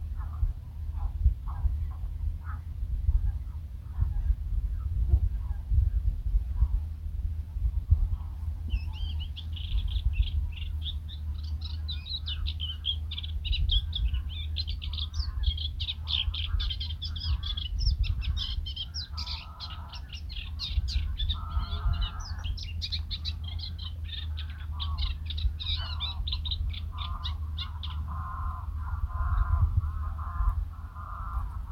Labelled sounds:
Moustached Warbler (Acrocephalus melanopogon)
- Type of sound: song